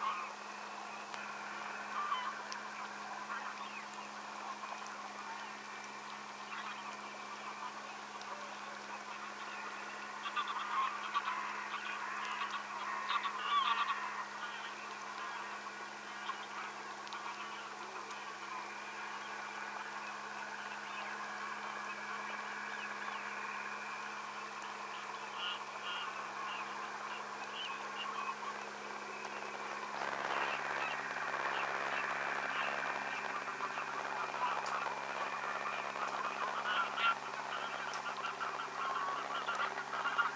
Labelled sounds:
Tundra Bean Goose (Anser serrirostris)